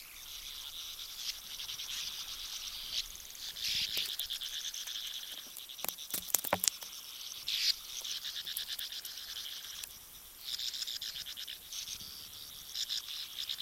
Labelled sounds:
Sand Martin (Riparia riparia)